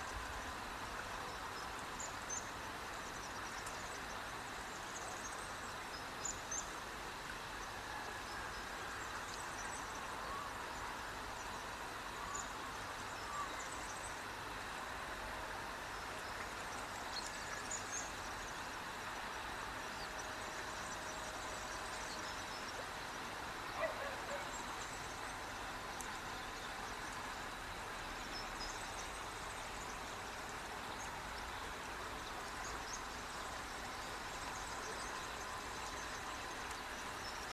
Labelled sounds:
Meadow Pipit (Anthus pratensis)
- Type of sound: call